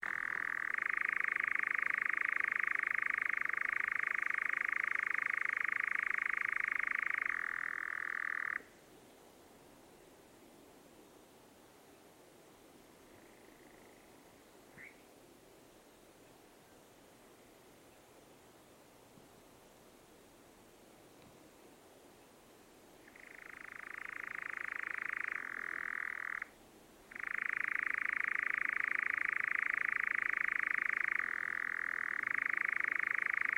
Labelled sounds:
European Nightjar (Caprimulgus europaeus)
- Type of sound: alarm call, song
- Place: Paldiski linn, Harju maakond, Estonia
- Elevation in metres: 10
- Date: 2016-06-13 03:00